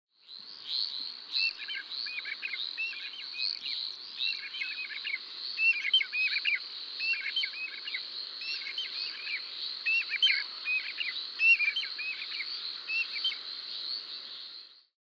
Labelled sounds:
Red-winged Francolin (Scleroptila levaillantii)
- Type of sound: song
- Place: Plains around Chelinda, Nyika NP, Malawi
- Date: 2017-12-09 17:30